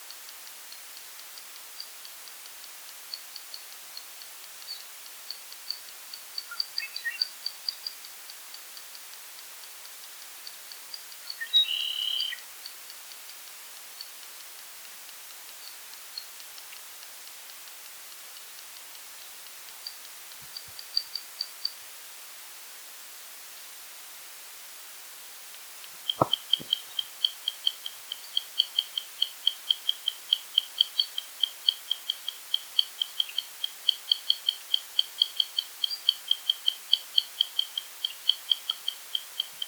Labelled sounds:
Yellow Rail (Coturnicops noveboracensis)
- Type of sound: call